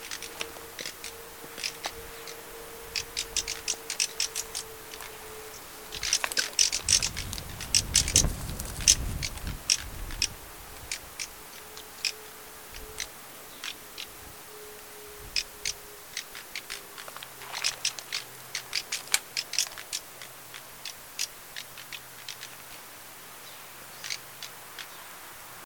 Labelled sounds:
Canary Islands Stonechat (Saxicola dacotiae)
- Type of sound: alarm call